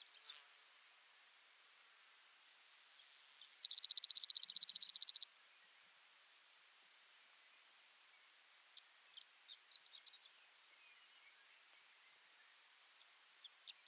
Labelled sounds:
Brewer's Sparrow (Spizella breweri)
- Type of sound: song